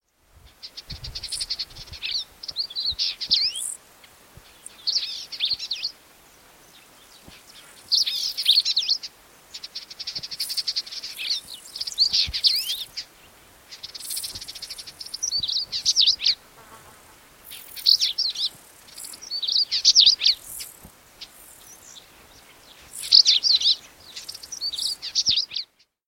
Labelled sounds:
Dusky Indigobird (Vidua funerea)
- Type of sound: song
- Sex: male
- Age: adult
- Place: Carlisle Bridge, Grahamstown, Western District, Eastern Cape, South Africa
- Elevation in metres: 460
- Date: 2021-04-24 10:54
- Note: Calling from prominent perch in dry scrub